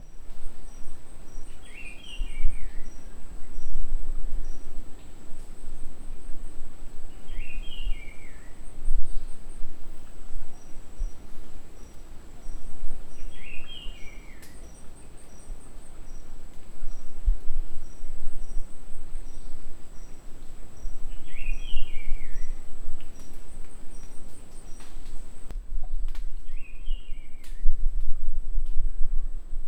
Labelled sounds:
Slate-colored Grosbeak (Saltator grossus)
- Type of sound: song
- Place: Parque Nacional San Lorenzo, Colón Province, Panama
- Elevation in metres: 140
- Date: 2018-12-30 07:49